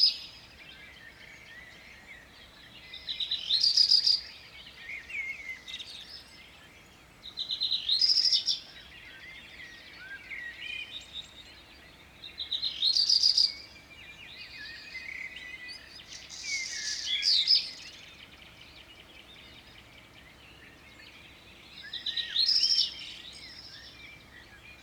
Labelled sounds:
Black Redstart (Phoenicurus ochruros)